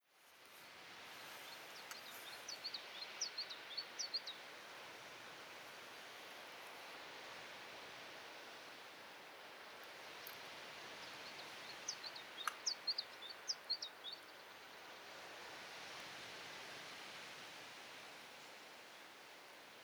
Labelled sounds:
Common Chiffchaff (Phylloscopus collybita)
- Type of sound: call, song
- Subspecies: tristis
- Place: Kalana, Hiiumaa vald, Hiiu maakond, Estonia
- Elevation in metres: 0
- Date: 2020-05-24 08:00